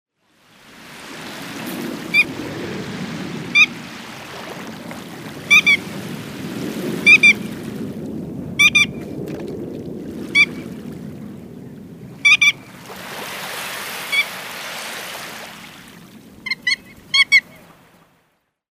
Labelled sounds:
Bar-tailed Godwit (Limosa lapponica)
- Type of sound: alarm call
- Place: Sirmione, Provincia di Brescia, Lombardia, Italy
- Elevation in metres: 70
- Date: 2018-09-15 12:31